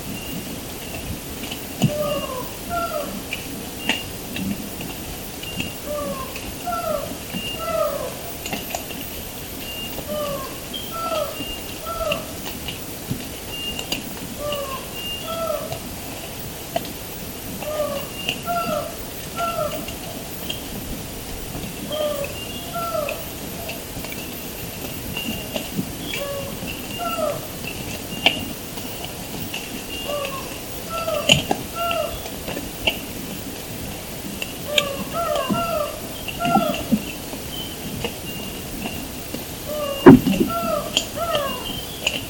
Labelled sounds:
Lined Forest Falcon (Micrastur gilvicollis)
- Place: Villagarzón, Putumayo, Colombia
- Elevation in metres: 609
- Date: 2021-08-25 05:48